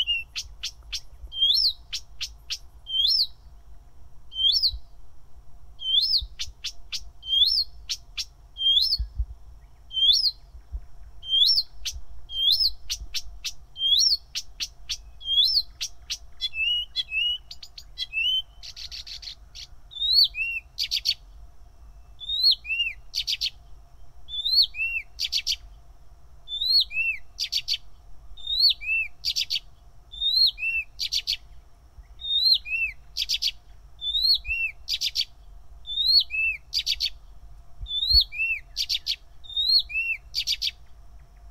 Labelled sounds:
Blyth's Reed Warbler (Acrocephalus dumetorum)